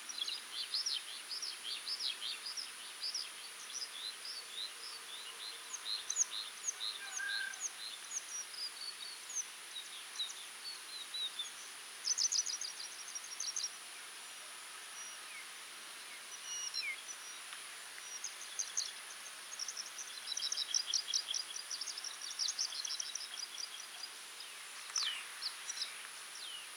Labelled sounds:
Oriental Skylark (Alauda gulgula)
- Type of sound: song